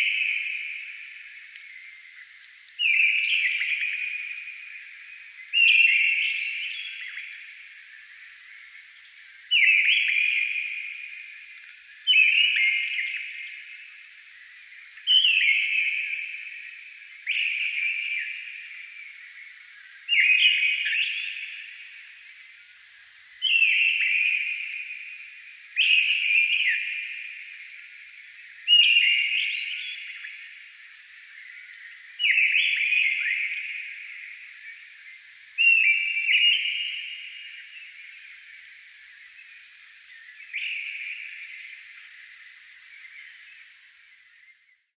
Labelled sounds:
Mistle Thrush (Turdus viscivorus)